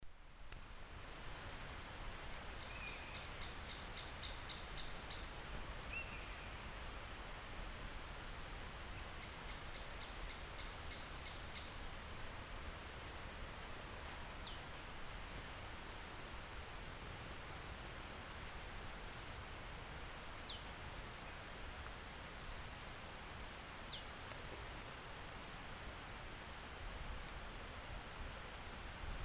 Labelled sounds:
Middle Spotted Woodpecker (Dendrocoptes medius)
- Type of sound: call
- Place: Bertiz, Mugaire, Navarra, Spain
- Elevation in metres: 140
- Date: 2016-01-26 10:40